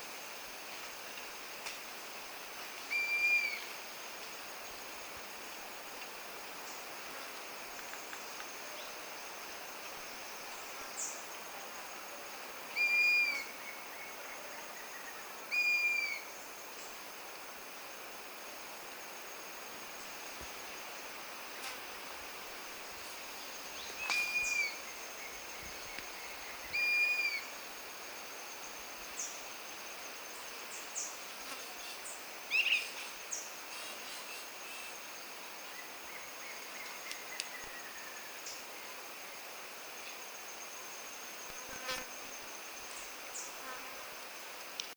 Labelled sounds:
Dusky-capped Flycatcher (Myiarchus tuberculifer)
- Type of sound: call